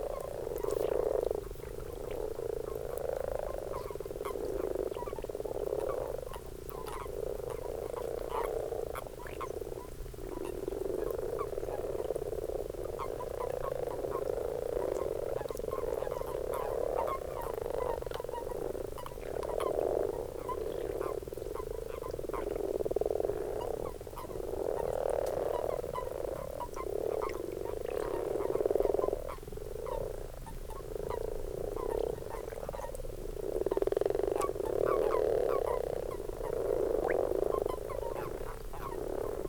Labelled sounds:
Common Frog (Rana temporaria)
- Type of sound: advertisement call